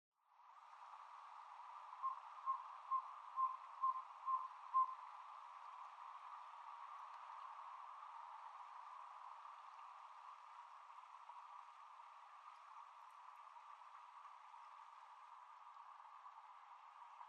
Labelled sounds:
Mountain Pygmy Owl (Glaucidium gnoma)
- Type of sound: song
- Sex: male
- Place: Huachuca Canyon, Ft Huachuca, Arizona, United States
- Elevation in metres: 1700
- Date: 2013-04-25 10:07
- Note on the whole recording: sang from trees that neighbored nest hole with female, much longer intervals than XC147471 but same bird, male recordings from previous day are also same bird